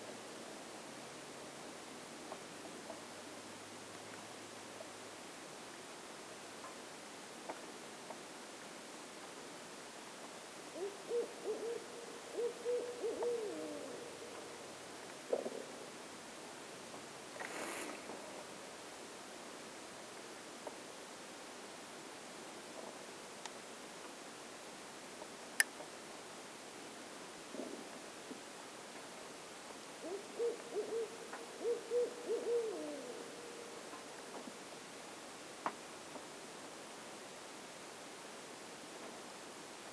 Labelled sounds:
Barred Owl (Strix varia)
- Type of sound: song